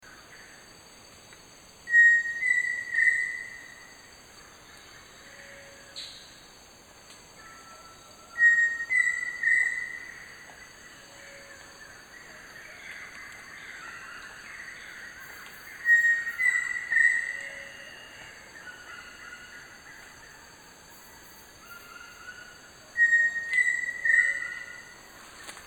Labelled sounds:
Pheasant Cuckoo (Dromococcyx phasianellus)
- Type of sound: song
- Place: Carauari, State of Amazonas, Brazil
- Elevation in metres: 90
- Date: 2015-06-09 08:00